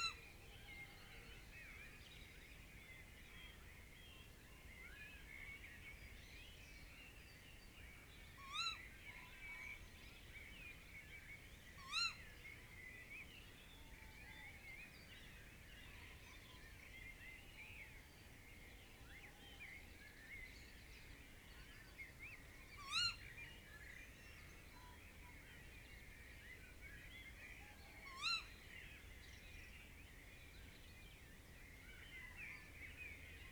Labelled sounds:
Little Owl (Athene noctua)